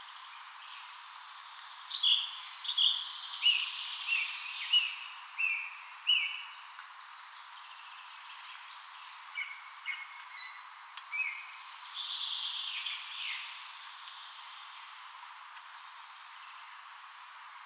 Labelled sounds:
European Robin (Erithacus rubecula)
- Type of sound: begging call